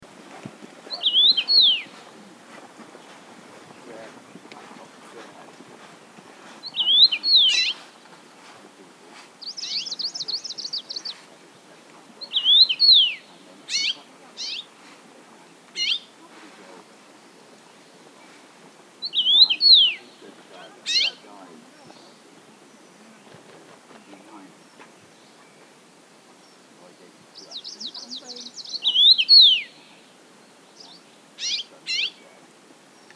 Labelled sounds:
Common Rosefinch (Carpodacus erythrinus)
- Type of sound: call, song
- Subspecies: roseatus
- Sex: male
- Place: Wolong-Balangshan Rd, tunnel area, Sichuan, China
- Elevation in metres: 3500
- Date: 2013-05-29 08:00